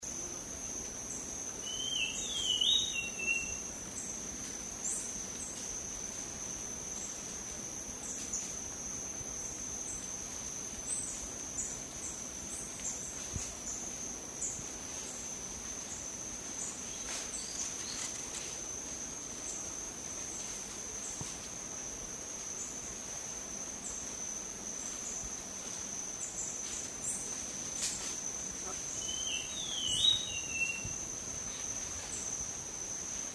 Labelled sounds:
Foothill Schiffornis (Schiffornis aenea)
- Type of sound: song
- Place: Sector Colibrí, Cordillera del Cóndor (Zamora Chinchipe), Ecuador
- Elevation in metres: 1400
- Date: 2012-11-08 16:00